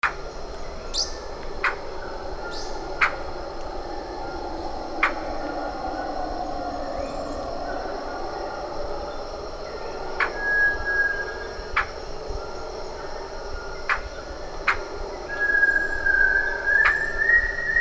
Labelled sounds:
Black-bellied Gnateater (Conopophaga melanogaster)
- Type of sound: call, song
- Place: Itaituba, Para, Brazil
- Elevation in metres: 150
- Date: 2013-08-15 08:30